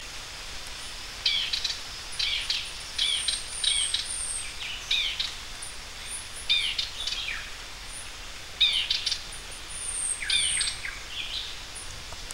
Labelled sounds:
Moustached Wren (Pheugopedius genibarbis)
- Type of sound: call
- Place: Crasto forest, Sergipe, Brazil
- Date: 2004-02-02 16:00
- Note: ID certainty 100%. (Archiv. tape 305 side B track 25 seq. A)